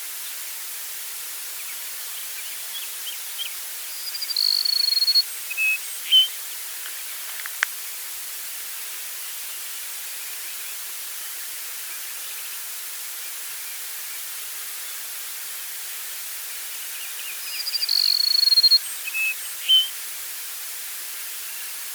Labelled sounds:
Cassin's Sparrow (Peucaea cassinii)
- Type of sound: song